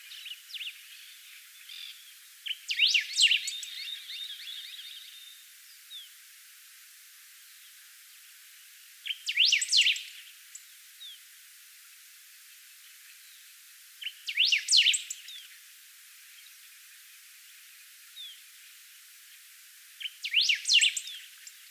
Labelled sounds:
Golden-billed Saltator (Saltator aurantiirostris)
- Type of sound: song